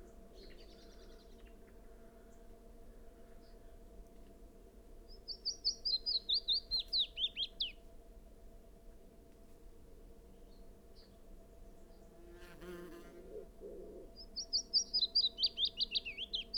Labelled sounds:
Willow Warbler (Phylloscopus trochilus)
- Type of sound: song